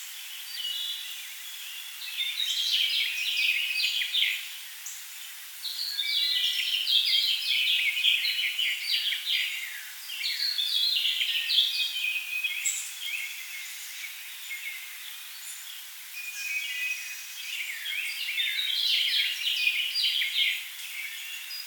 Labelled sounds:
Carolina Wren (Thryothorus ludovicianus)
- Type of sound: song
- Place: Hendrix Habitat - Fairview, Williamson County, Tennessee, United States
- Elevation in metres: 260
- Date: 2020-06-01 07:00